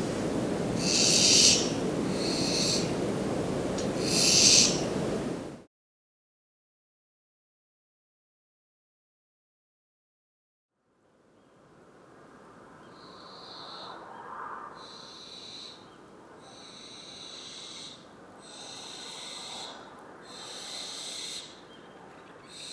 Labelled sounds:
Western Barn Owl (Tyto alba)